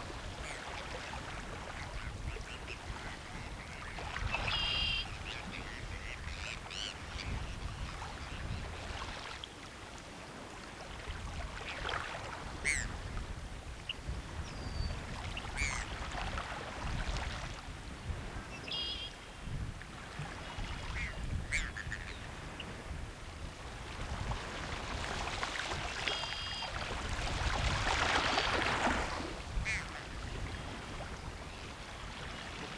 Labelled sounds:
Bonaparte's Gull (Chroicocephalus philadelphia)
- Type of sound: call